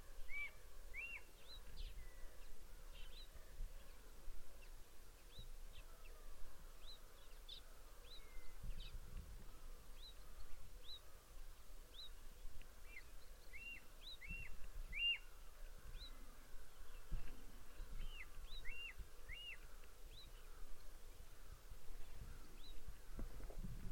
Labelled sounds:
Upland Buzzard (Buteo hemilasius)
- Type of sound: call